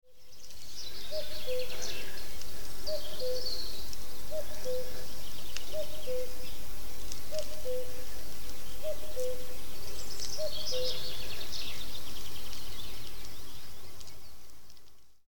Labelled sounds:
Common Cuckoo (Cuculus canorus)
- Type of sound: song
- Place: Enonkoski kirkonkylä, Southern Savonia, Finland
- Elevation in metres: 80
- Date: 2014-06-07 06:26